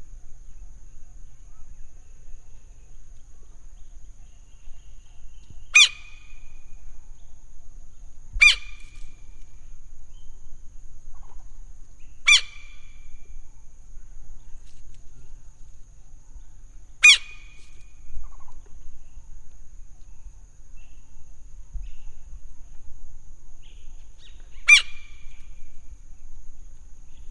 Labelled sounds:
White-bellied Woodpecker (Dryocopus javensis)
- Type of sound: call